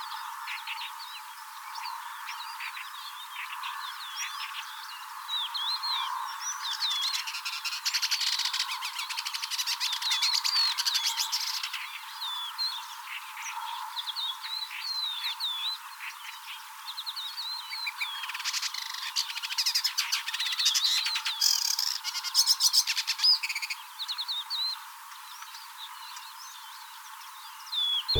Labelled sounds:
Sykes's Warbler (Iduna rama)
- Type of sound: song